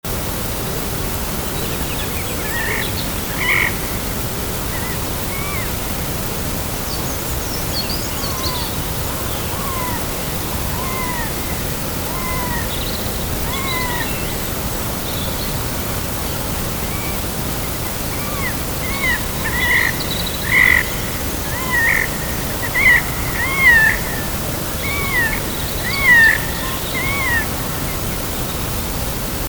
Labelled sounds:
Horned Grebe (Podiceps auritus)
- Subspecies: auritus
- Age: adult
- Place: Loch Ruadhainn, Highland, Scotland, United Kingdom
- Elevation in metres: 220
- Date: 2021-03-18 05:59